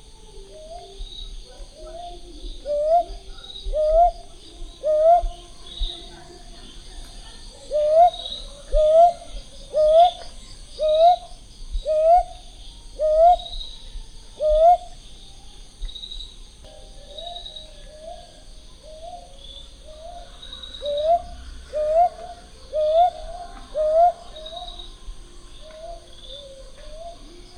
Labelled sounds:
Brown Hawk-Owl (Ninox scutulata)
- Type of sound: call